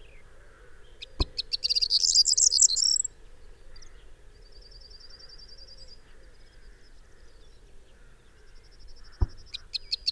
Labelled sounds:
Corn Bunting (Emberiza calandra)
- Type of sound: song